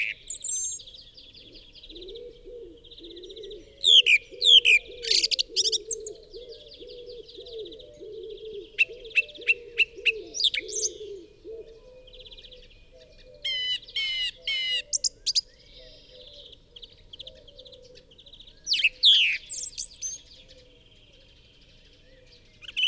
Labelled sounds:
Song Thrush (Turdus philomelos)
- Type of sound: song
- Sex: male
- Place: Ryedale District (near Helperthorpe), North Yorkshire, England, United Kingdom
- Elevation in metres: 80
- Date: 2014-04-27 05:45